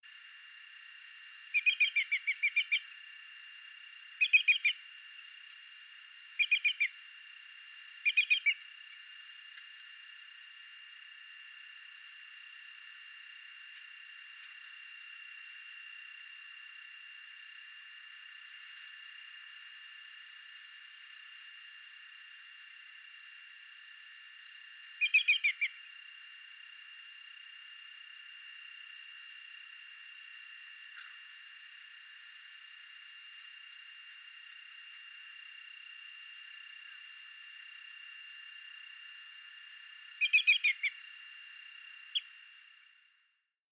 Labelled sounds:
Greater Yellowlegs (Tringa melanoleuca)
- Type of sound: alarm call, call
- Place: Ecuasal, Salinas, Santa Elena, Ecuador
- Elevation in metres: 0
- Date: 2015-01-23 07:30